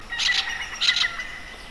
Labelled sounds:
Hudsonian Whimbrel (Numenius hudsonicus)
- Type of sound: call
- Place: Morrocoy NP, Falcon 0 -, Venezuela
- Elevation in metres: 100
- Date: 2000-08-10 08:00